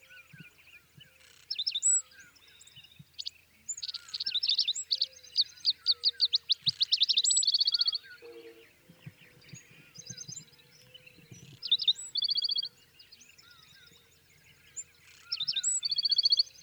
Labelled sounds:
Black-throated Sparrow (Amphispiza bilineata)
- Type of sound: dawn song